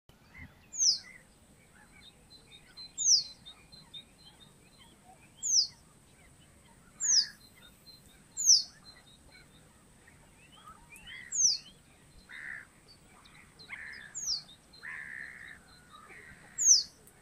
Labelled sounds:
Common Reed Bunting (Emberiza schoeniclus)
- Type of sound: call
- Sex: male
- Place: Oder-Spree (near Tauche), Brandenburg, Germany
- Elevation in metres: 40
- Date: 2015-04-06 07:50